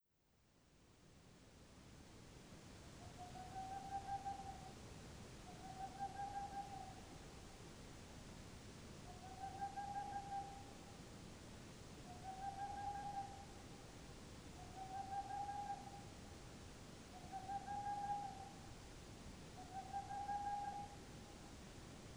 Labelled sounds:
Boreal Owl (Aegolius funereus)
- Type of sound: song
- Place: Vindeln, Vindeln Municipality, Västerbottens län, Sweden
- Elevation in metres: 170
- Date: 2022-01-21 17:00